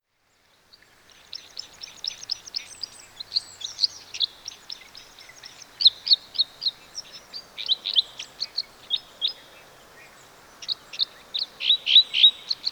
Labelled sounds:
Red Crossbill (Loxia curvirostra)
- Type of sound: song
- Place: Korvbo, Falun Municipality, Dalarnas län, Sweden
- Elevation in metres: 140
- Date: 2021-12-31 11:00